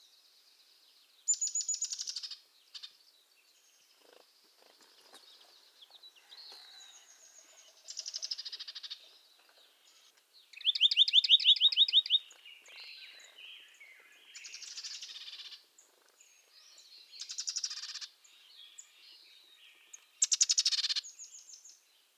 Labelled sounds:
Bridled Titmouse (Baeolophus wollweberi)